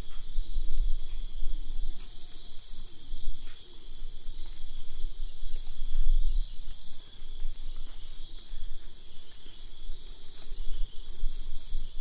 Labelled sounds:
Tropical Kingbird (Tyrannus melancholicus)
- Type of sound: song